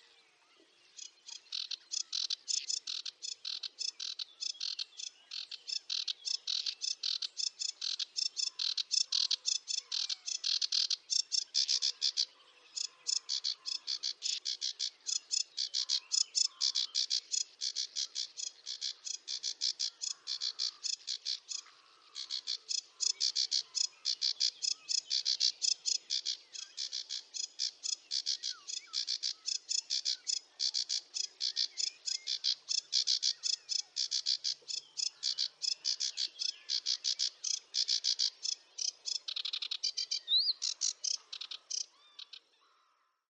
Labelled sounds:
Sedge Warbler (Acrocephalus schoenobaenus)
- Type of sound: song